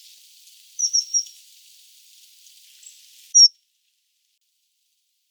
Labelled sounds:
Dunnock (Prunella modularis)
- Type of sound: call
- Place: Grosseto (near Nomadelfia), Grosseto, Toscana, Italy
- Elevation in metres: 100
- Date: 2009-12-16 16:30